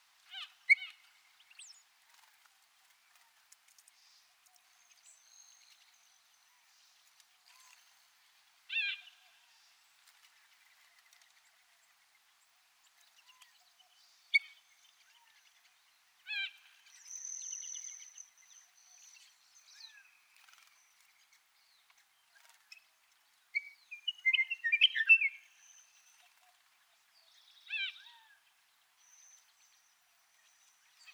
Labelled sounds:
Scott's Oriole (Icterus parisorum)